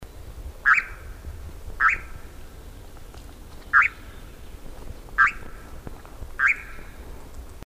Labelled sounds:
European Nightjar (Caprimulgus europaeus)
- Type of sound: flight call
- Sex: male
- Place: Knyszyn Forest (near Łukiany), Podlaskie Voivodeship, Poland
- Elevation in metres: 140
- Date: 2014-07-02 21:00